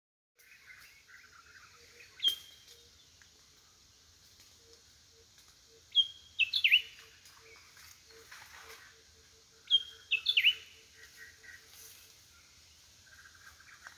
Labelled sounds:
Kretschmer's Longbill (Macrosphenus kretschmeri)
- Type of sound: aberrant, song
- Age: adult
- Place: Kwamkoro, Muheza, Tanga Region, Tanzania
- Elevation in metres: 900
- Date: 2021-01-09 09:30